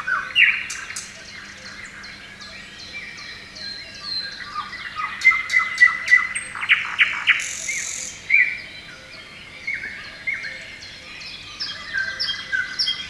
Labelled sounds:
Thrush Nightingale (Luscinia luscinia)
- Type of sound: song